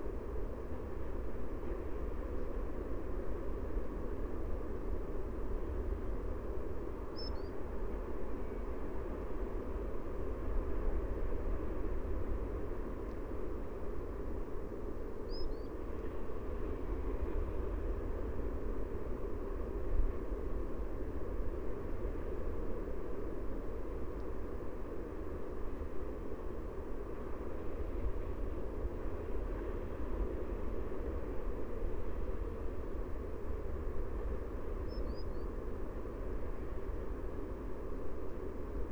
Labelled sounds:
Common Sandpiper (Actitis hypoleucos)
- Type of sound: call, flight call, nocturnal flight call
- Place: Tacumshin Lake (East End), County Wexford, Ireland
- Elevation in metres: 0
- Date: 2023-08-05 01:30